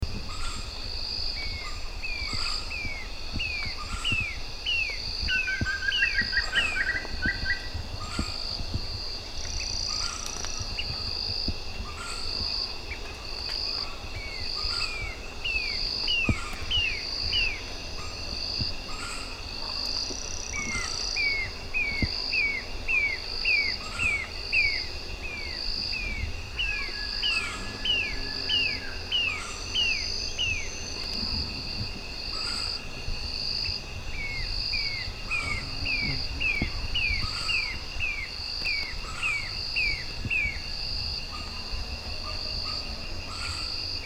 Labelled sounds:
Ihering's Antwren (Myrmotherula iheringi)
- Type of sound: song
- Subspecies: oreni
- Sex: male
- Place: Rio Branco, Acre, Brazil
- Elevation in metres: 180
- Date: 2013-10-07 07:30